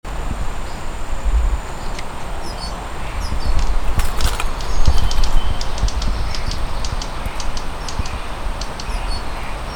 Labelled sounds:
Green Kingfisher (Chloroceryle americana)
- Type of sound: call
- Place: De Anza Trail, Tumacacori-Carmen, Santa Cruz County, Arizona, United States
- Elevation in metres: 1000
- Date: 2019-06-01 07:00